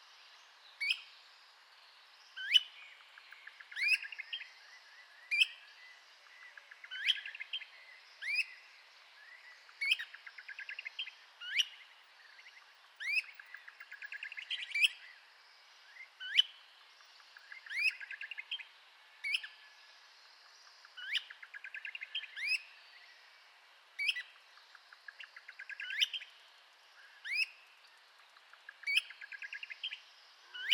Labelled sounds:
Nutting's Flycatcher (Myiarchus nuttingi)
- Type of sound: dawn song